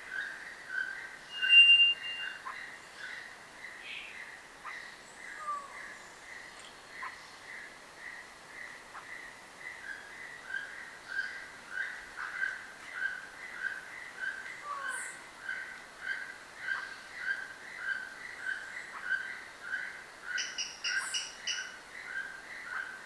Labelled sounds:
Three-wattled Bellbird (Procnias tricarunculatus)
- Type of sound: song